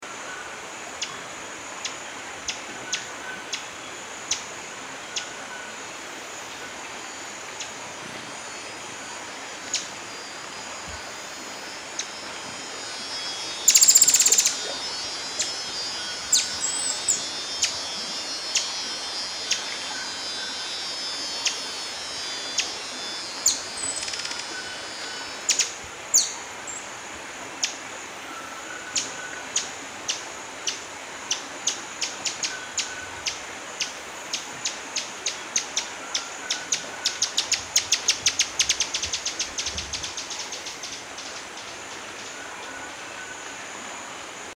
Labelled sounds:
Fiery Topaz (Topaza pyra)
- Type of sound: call
- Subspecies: pyra
- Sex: male
- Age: adult
- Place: Cirandeira Bela, Manacapuru, Amazonas, Brazil
- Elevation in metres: 20
- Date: 2020-06-21 06:30